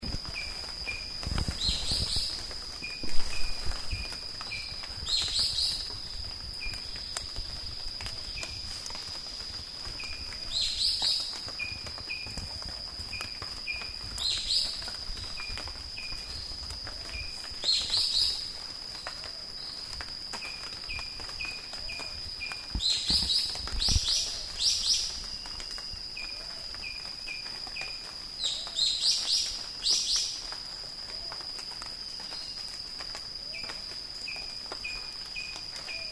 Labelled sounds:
Brown-eared Bulbul (Hypsipetes amaurotis)
- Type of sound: call
- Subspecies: nagamichii
- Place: Lanyu Township, Taitung County, Taiwan Province, Taiwan
- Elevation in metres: 70
- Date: 2015-04-11 07:59
- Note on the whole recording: Interesting frog-like call of the Brown-eared Bulbul (especially when heard from a distance)